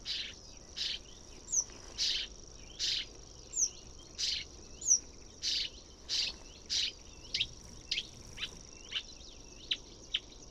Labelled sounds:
Marsh Warbler (Acrocephalus palustris)